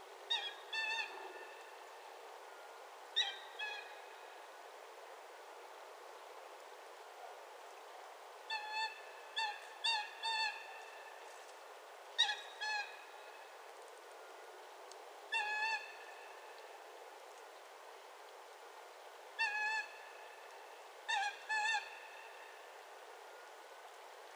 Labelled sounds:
Eurasian Coot (Fulica atra)